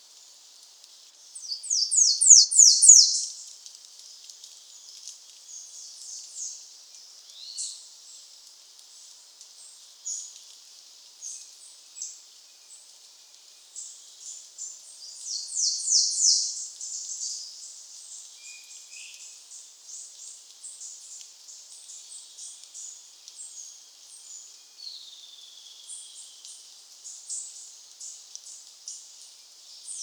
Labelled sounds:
Golden-crowned Warbler (Basileuterus culicivorus)
- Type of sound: song